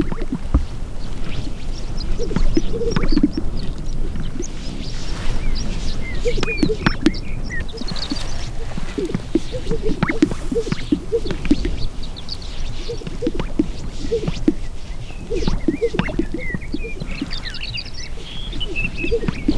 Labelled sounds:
Sage Grouse (Centrocercus urophasianus)
- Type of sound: song